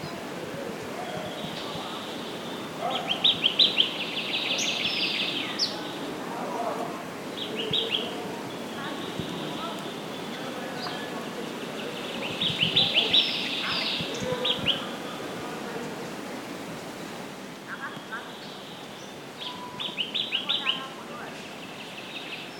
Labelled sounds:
Evergreen Forest Warbler (Bradypterus lopezi)
- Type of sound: call
- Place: Around Trout Farm, Zomba Plateau, Kuchawe, Zomba, Southern Region, Malawi
- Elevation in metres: 1500
- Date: 2015-08-17 06:15